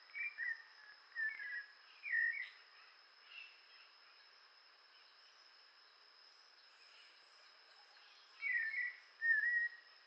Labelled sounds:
White-necked Thrush (Turdus albicollis)
- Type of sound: song